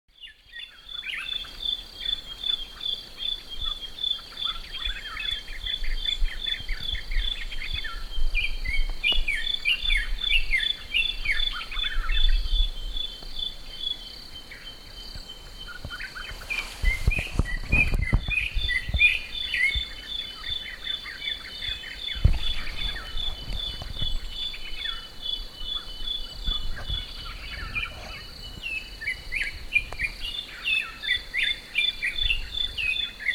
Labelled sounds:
Fernando Po Batis (Batis poensis)
- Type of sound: song
- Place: BBPP Field Station, Moka, Bioko Sur, Equatorial Guinea
- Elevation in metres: 1400
- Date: 2016-01-31 07:30
- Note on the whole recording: A female was later photographed a few meters away, but the singing bird was not seen. Gave songs identical to the recordings obtained previously by O. Johnson and R. Terrill, and when we did playback the bird flew in and delivered this quavering song. The Turdus pelios prominently in the background is of the race poensis. eBird checklist